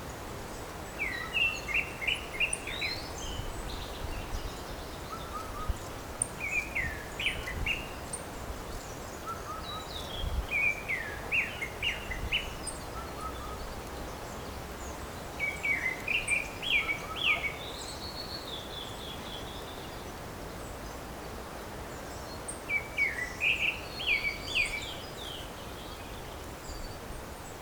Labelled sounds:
Grey-backed Thrush (Turdus hortulorum)
- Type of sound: song